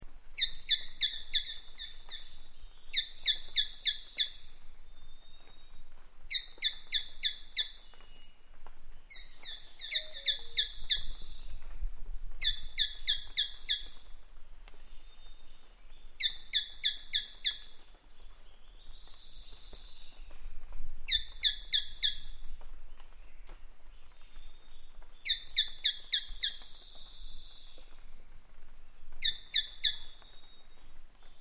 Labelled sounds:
Western Woodhaunter (Automolus virgatus)
- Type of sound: song
- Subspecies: assimilis
- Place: Rio Silanche, Pedro Vicente Maldonado, Pichincha, Ecuador
- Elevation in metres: 600
- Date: 2009-10-24 07:34